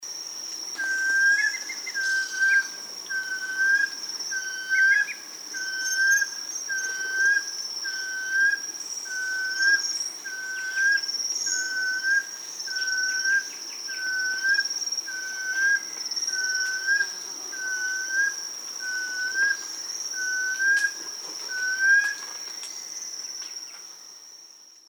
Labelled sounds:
Uniform Crake (Amaurolimnas concolor)
- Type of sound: Song
- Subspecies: castaneus
- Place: Ubatuba, SP. Folha Seca, Brazil
- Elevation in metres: 30
- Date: 2002-06-10 16:21
- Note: Humid forest at the foot of the Serra do Mar. Single bird beside a stream in the forest interior. After playback of a pre-recorded tape